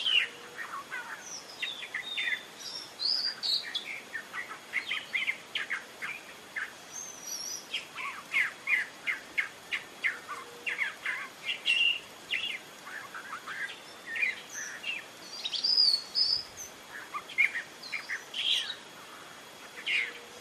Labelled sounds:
Long-tailed Mockingbird (Mimus longicaudatus)